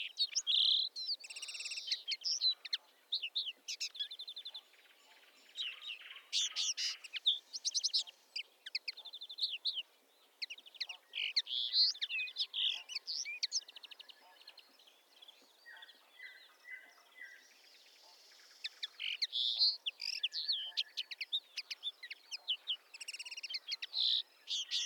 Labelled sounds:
Common Linnet (Linaria cannabina)
- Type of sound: song